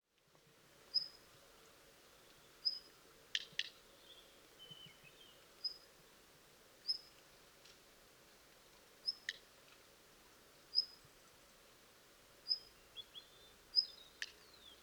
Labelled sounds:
Black Redstart (Phoenicurus ochruros)
- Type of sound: call
- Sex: male
- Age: adult
- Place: Burgohondo - el Tiemblo - Cebreros (Valle del Alberche y Tierra de Pinares) (near La Rinconada), Ávila, Castilla y León, Spain
- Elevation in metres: 750
- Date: 2022-04-05 21:00
- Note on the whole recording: Bird perched on the ground, next to a lamppost, at night, and flies towards a fence. 00:52 Otus scops sings